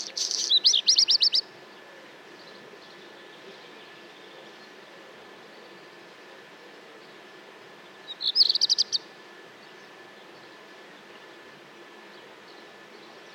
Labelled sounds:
Common Redstart (Phoenicurus phoenicurus)
- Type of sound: song